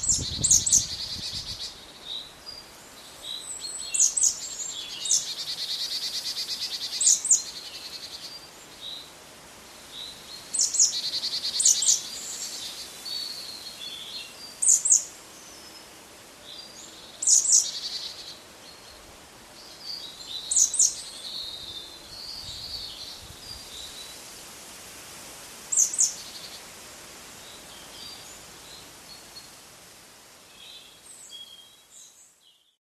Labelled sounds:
Marsh Tit (Poecile palustris)
- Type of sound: call